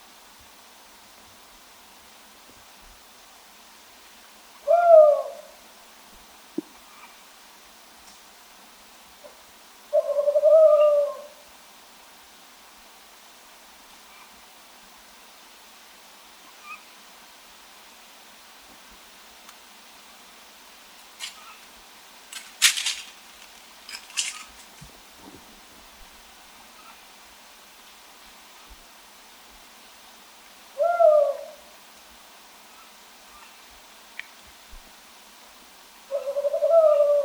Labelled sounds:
Himalayan Owl (Strix nivicolum)
- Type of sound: song